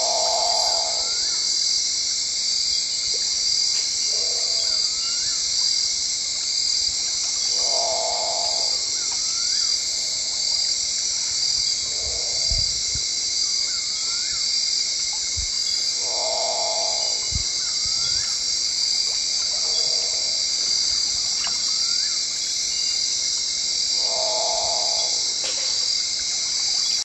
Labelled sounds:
Great Potoo (Nyctibius grandis)